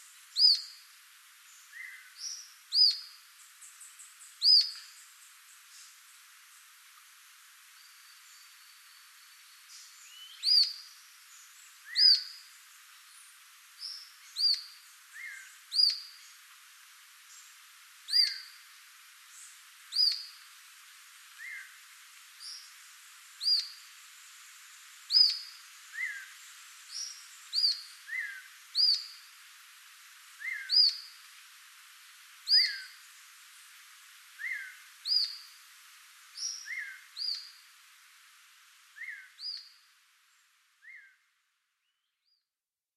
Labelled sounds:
Rough-legged Tyrannulet (Phyllomyias burmeisteri)
- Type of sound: call
- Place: Parque do Zizo, Sao Paulo State, Brazil
- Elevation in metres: 700
- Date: 2016-09-09 10:00